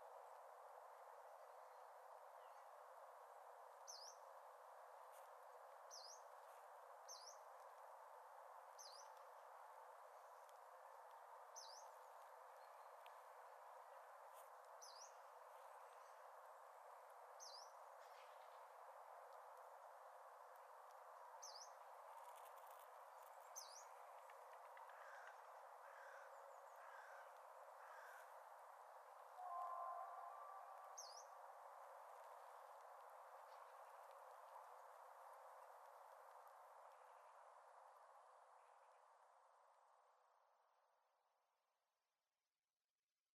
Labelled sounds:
Yellow-browed Warbler (Phylloscopus inornatus)
- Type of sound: call